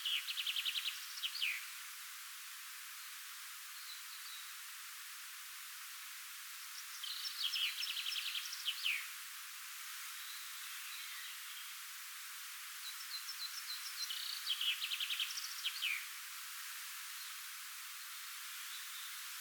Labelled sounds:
Common Chaffinch (Fringilla coelebs)
- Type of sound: song